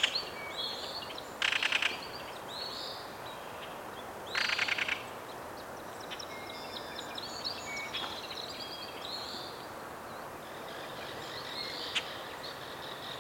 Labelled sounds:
Belted Kingfisher (Megaceryle alcyon)
- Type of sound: call